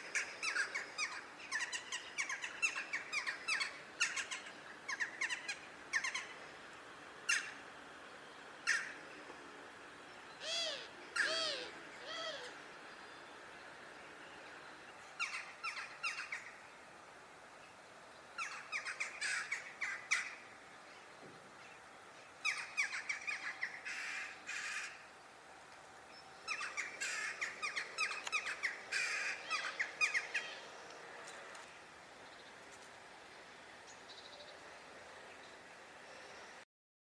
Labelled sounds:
Western Jackdaw (Coloeus monedula)
- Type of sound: call